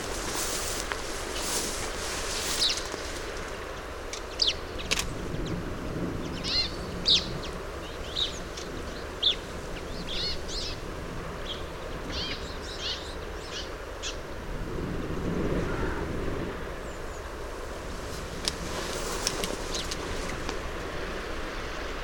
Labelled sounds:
Richard's Pipit (Anthus richardi)
- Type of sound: flight call
- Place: Kungsbacka Municipality, Hallands län, Sweden
- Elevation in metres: 1
- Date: 2021-11-04 08:30
- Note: Flight call after the bird was flushed from the ground. The recording has not been changed in any way